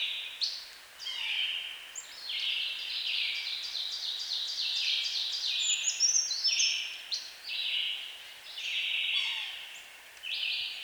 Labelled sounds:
Brown Creeper (Certhia americana)
- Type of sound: song